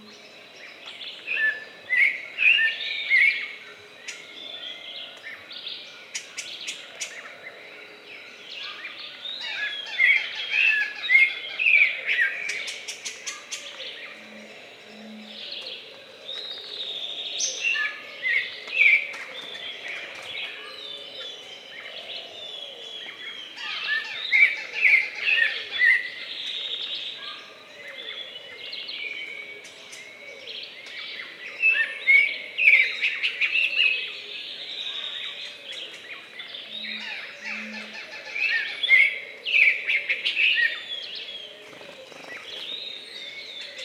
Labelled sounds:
Red-crowned Ant Tanager (Habia rubica)